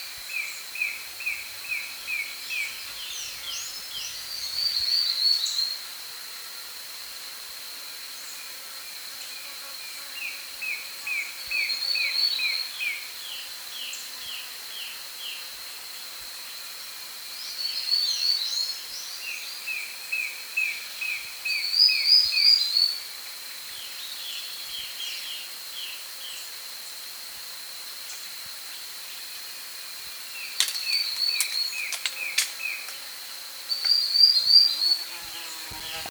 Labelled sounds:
White-bibbed Antbird (Myrmoderus loricatus)
- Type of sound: song